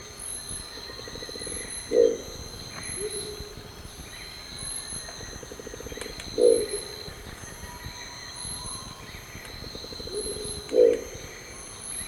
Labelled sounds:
Crested Owl (Lophostrix cristata)
- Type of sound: song
- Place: Lower Rio Caura area, Bolivar 50 -, Venezuela
- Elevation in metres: 100
- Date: 1997-03-26 05:00